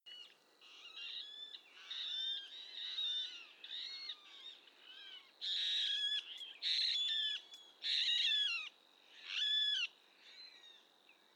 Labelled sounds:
Water Rail (Rallus aquaticus)
- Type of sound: call
- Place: Observatoire de la Réserve Naturelle de l'Estuaire de la Seine (near Gonfreville-l'Orcher), Seine-Maritime, Normandie, France
- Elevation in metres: 10
- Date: 2022-04-25 21:00